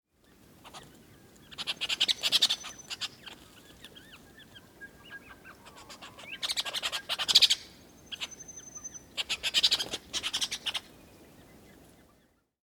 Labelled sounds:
Chestnut-crowned Babbler (Pomatostomus ruficeps)
- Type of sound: call
- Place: Paroo Darling National Park, New South Wales, Australia
- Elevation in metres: 120
- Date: 2021-10-03 08:00